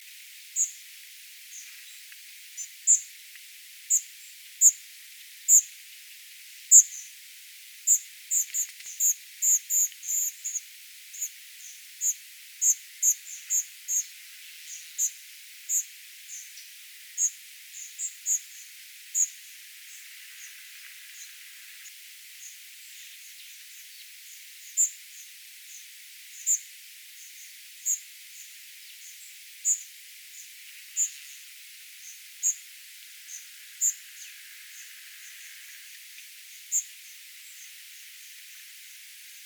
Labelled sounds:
Spotted Flycatcher (Muscicapa striata)
- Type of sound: call
- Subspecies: neumanni
- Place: Mount Olympos, Limassol, Cyprus
- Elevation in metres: 1800
- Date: 2016-07-28 19:00
- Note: calls of a family or a flock